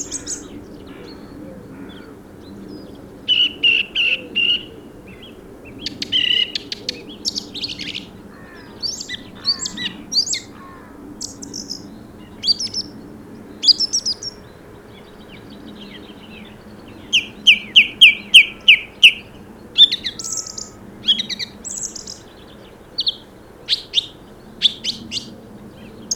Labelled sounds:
Song Thrush (Turdus philomelos)
- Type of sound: song